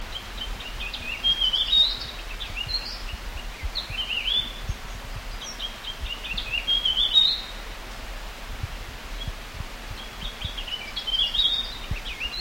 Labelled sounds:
Russet-crowned Warbler (Myiothlypis coronata)
- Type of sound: song
- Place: Soatá, Alto Onzaga, Santander, Colombia
- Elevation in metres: 2500
- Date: 2005-10-04 5:50